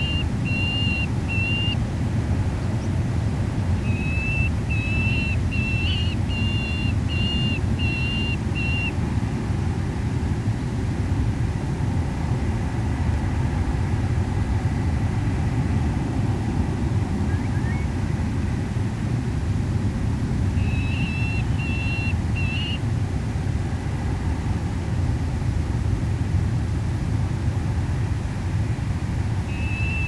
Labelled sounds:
Peregrine Falcon (Falco peregrinus)
- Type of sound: flight call